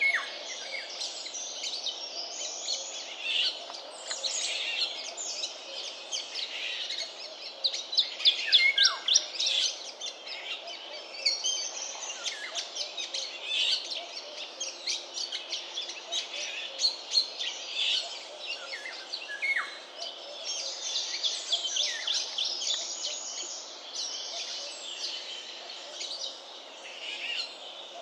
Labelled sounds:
Eurasian Golden Oriole (Oriolus oriolus)
- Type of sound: song